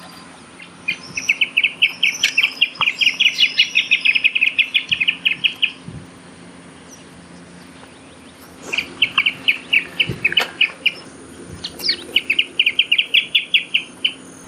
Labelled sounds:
Band-tailed Hornero (Furnarius figulus)
- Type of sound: song
- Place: Iranduba, Amazonas, Brazil
- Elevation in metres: 40
- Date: 2019-08-04 8:07